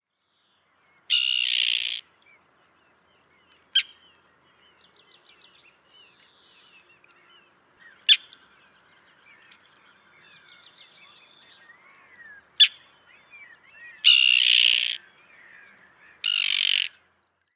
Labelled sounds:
Common Tern (Sterna hirundo)
- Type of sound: call
- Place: Bådahällan, Umeå Municipality, Västerbotten County, Sweden
- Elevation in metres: 0
- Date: 2023-05-23 07:00